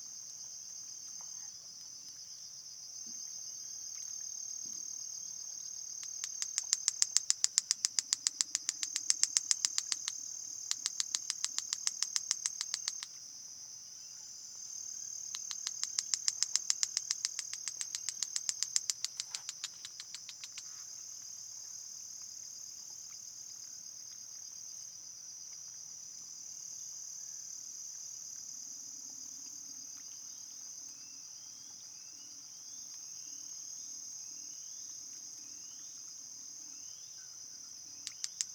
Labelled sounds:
Wren-like Rushbird (Phleocryptes melanops)
- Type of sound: song